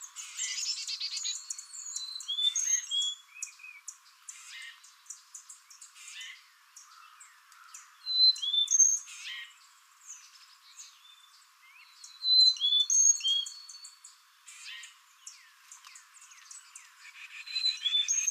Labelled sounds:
Carolina Chickadee (Poecile carolinensis)
- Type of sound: call, song
- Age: adult
- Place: Harry S Truman State Park (near Warsaw), Benton County, Missouri, United States
- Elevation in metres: 260
- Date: 2021-07-09 07:15
- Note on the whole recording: Recording bandpass filtered at 1000 Hz and 15000 Hz to eliminate boat sounds from lake. Shrubby edge habitat between sparse oak/cedar woodland and Truman Lake (hillside). Two individuals counter-singing and calling with another individual calling only. Singing individuals displaying territorial, agitated behavior and switching song types